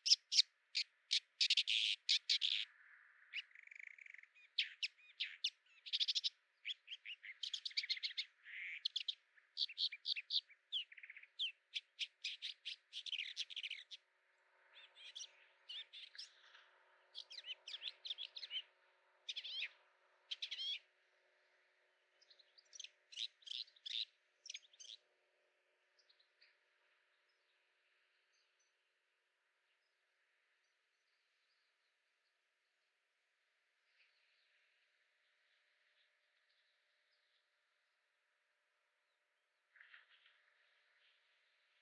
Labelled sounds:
Woodchat Shrike (Lanius senator)
- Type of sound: song